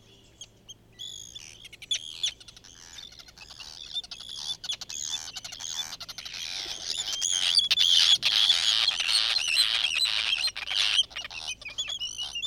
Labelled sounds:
Arctic Tern (Sterna paradisaea)